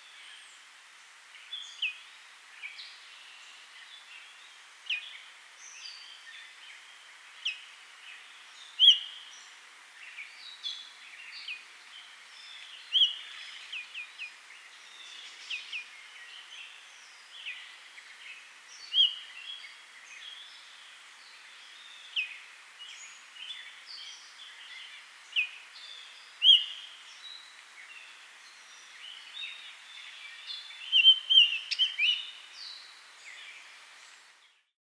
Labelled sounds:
Baltimore Oriole (Icterus galbula)
- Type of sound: song